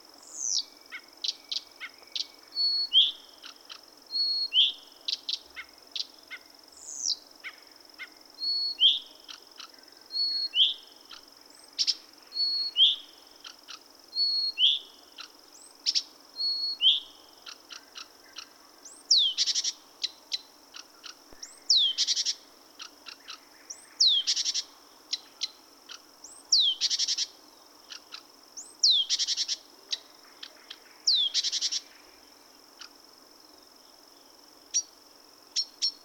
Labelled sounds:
Blyth's Reed Warbler (Acrocephalus dumetorum)
- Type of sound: imitation, song
- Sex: male
- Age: adult
- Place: Rätsepa, Põhja-Pärnumaa Rural Municipality, Pärnu County, Estonia
- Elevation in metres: 40
- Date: 2023-05-22 23:30
- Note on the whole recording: This was the start of 2023 season of my BRW song collecting! I heard 3 birds in a single night! This guy sang near the road in a tall grass (reedy?) area. My recordings are always around 1 hour or so long, to get MAXIMUM epic moments from their songs, as sometimes they make certain unique parts maybe 2x a time so it is always cool to get lots of different mimicries and epic tempos recorded! I also name each BRW so i know which one i have visited and which one is new :) This one is Mudli! Cleaned audio from self made noise and sometimes shortened pauses. Used Tascam DR-05x to record this with barabol what has Videomic Me mic attached to my Tascam